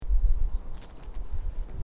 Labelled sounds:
Eastern Yellow Wagtail (Motacilla tschutschensis)
- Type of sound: flight call
- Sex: male
- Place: Great Britain (near Sedgeford), Norfolk, England, United Kingdom
- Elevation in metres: 40
- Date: 2020-01-18 09:00
- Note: Call from bird flying over